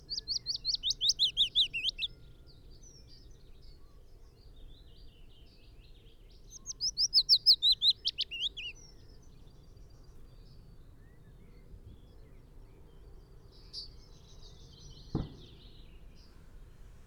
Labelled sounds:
Willow Warbler (Phylloscopus trochilus)
- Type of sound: song
- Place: Ryedale District (near West Lutton), North Yorkshire, England, United Kingdom
- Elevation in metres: 100
- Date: 2018-04-19